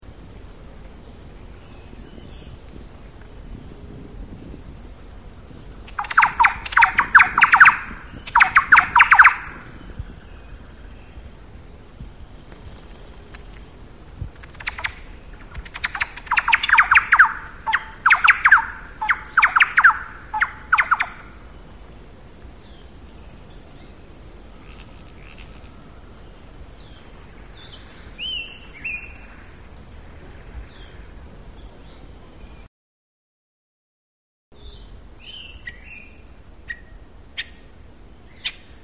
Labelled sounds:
Thrush-like Wren (Campylorhynchus turdinus)
- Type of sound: call, song
- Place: Guus Knijnenburg's Farm, Santa Cruz, Bolivia
- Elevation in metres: 275
- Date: 1994-02-13 8:45
- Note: Two birds.Two parts, first part songs, second part a few calls. Both parts were recorded from the same birds